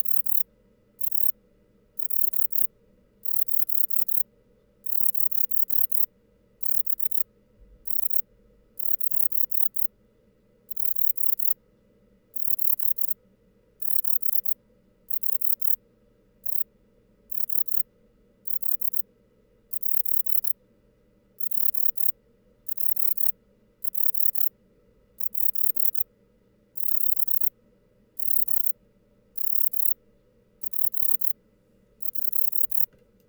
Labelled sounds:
Bicolorana bicolor
- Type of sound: calling song